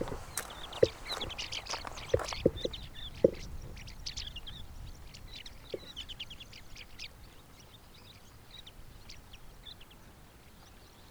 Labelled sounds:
Mongolian Short-toed Lark (Calandrella dukhunensis)
- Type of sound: call, flight call
- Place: Sreenagar Upazila (near Kabutorkhola), Munshiganj District, Dhaka Division, Bangladesh
- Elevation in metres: 0
- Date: 2024-03-23 11:30